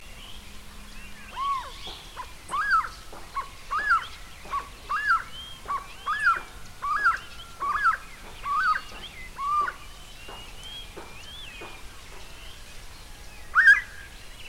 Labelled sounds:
Elegant Quail (Callipepla douglasii)
- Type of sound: song
- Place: Cerro de San Juan, Nayarit, Mexico
- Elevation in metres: 1000
- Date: 2002-04-06 08:00
- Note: ID certainty 100%. (Archiv. tape 147 side A track 20 seq. A)